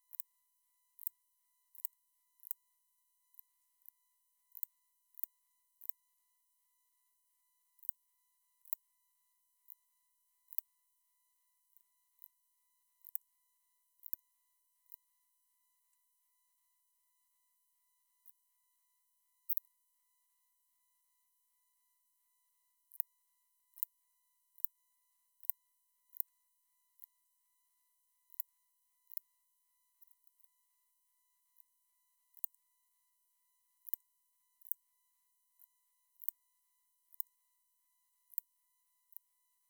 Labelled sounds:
Mediterranean Katydid (Phaneroptera nana)